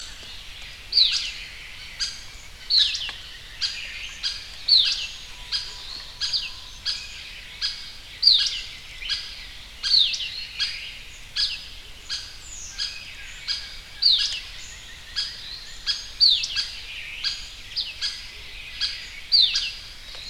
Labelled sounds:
Greenish Elaenia (Myiopagis viridicata)
- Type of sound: dawn song
- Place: Dry forest W of El Palmar, Bolivar, Venezuela
- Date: 2003-08-05 06:00
- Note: ID certainty 100%. (Archiv. tape 176 side A track 6 seq. A)